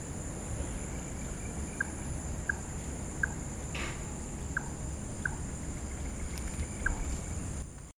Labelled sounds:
Large-tailed Nightjar (Caprimulgus macrurus)
- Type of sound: song
- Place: Batu Kawa, Bahagian Kuching, Sarawak, Malaysia
- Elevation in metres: 10
- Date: 2019-12-20 19:03
- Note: Bird was calling from dense undergrowth next to a churchyard